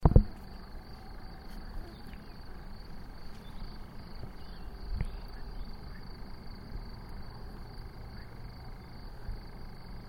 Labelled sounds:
European Nightjar (Caprimulgus europaeus)
- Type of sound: song
- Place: Erlangen-Höchstadt (near Forst Tennenlohe), Mittelfranken, Bayern, Germany
- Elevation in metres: 320
- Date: 2016-06-20 22:00